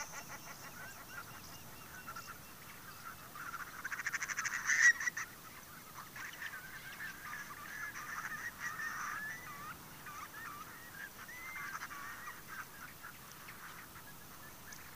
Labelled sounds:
Eurasian Curlew (Numenius arquata)
- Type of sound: magpie-like chatter
- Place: Tacumshin Lake (East End), County Wexford, Ireland
- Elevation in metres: 0
- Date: 2022-04-19 03:30